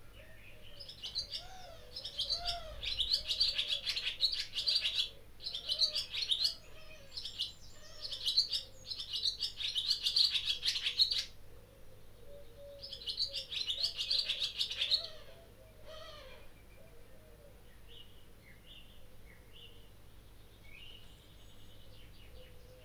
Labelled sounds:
Barn Swallow (Hirundo rustica)
- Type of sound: song